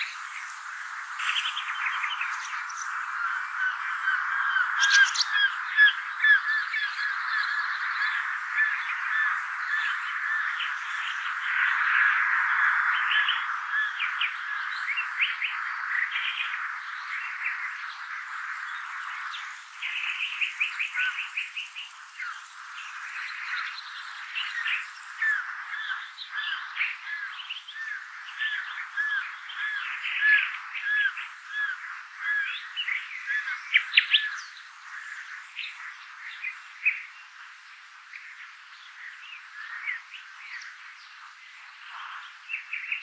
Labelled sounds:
Short-toed Snake Eagle (Circaetus gallicus)
- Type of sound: flight call